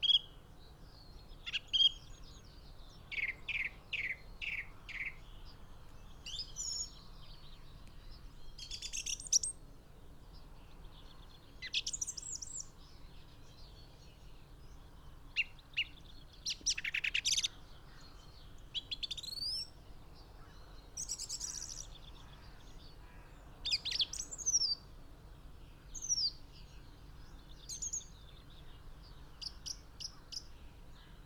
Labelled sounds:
Song Thrush (Turdus philomelos)
- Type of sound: song